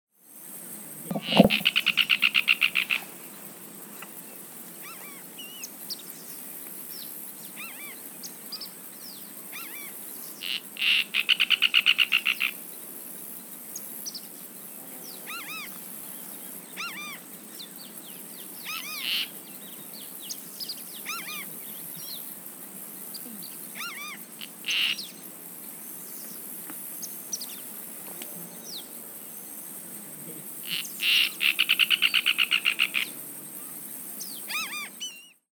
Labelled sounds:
White-bellied Spinetail (Mazaria propinqua)
- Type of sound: call, song
- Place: Iranduba, State of Amazonas, Brazil
- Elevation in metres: 10
- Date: 2017-09-20 10:30
- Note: Response to playback from a pair about 1.5m in Gynerium amid in tall grass on young growth river island. Simultaneously recorded by Bret Whitney